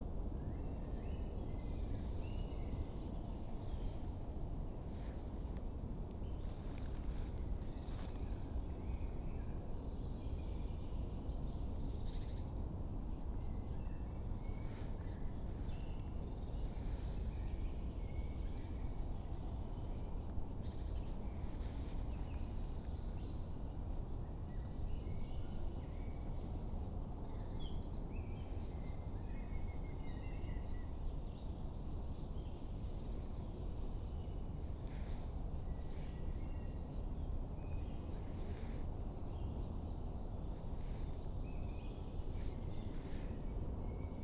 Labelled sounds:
Great Tit (Parus major)
- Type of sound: imitation
- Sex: male
- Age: adult
- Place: Cheboksary, Gorod Cheboksary, Chuvashia Republic, Russian Federation
- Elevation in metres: 60
- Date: 2023-04-05 11:00